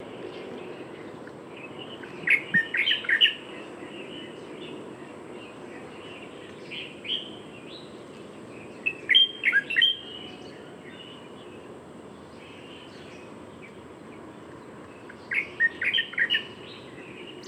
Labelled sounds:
Light-vented Bulbul (Pycnonotus sinensis)
- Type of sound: call, song
- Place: Taiwan, Chiayi City, Taiwan Province
- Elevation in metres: 140
- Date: 2019-10-24 14:13
- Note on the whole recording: Sound Device Mixpre 3+ Telinga PRO-8 with Stereo MK2 microphone and 22" parabola